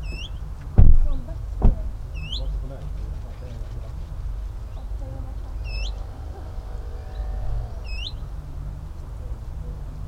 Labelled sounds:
Willow Warbler (Phylloscopus trochilus)
- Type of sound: call